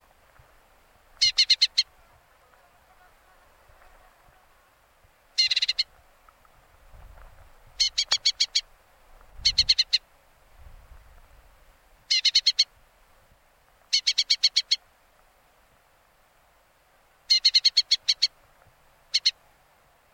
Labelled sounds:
Asian Desert Warbler (Curruca nana)
- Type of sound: alarm call, call
- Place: Thumrait, Dhofar, Oman
- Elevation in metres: 380
- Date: 2013-02-10 14:00